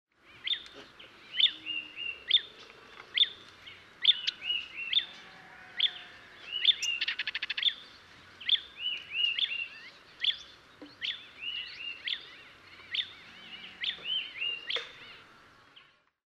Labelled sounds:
Lesser Honeyguide (Indicator minor)
- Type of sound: song
- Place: Oldonyosambu, Arusha, Tanzania
- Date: 2019-10-30 14:30